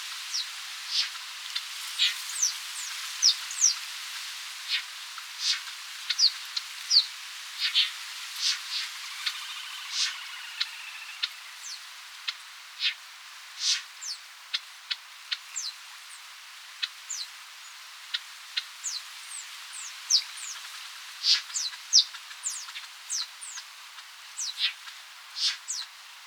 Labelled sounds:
Black-headed Weaver (Ploceus melanocephalus)